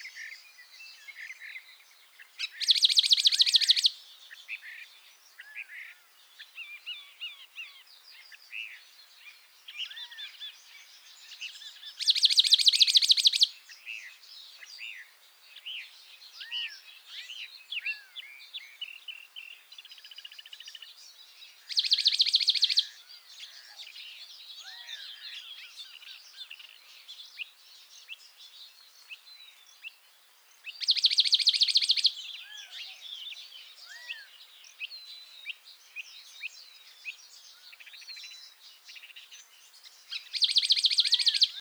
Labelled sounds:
Canyon Towhee (Melozone fusca)
- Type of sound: song